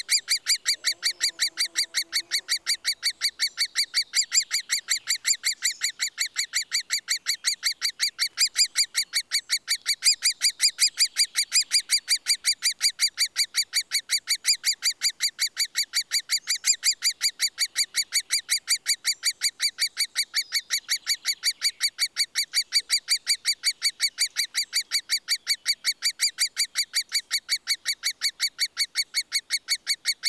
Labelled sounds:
Great Spotted Woodpecker (Dendrocopos major)
- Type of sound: begging call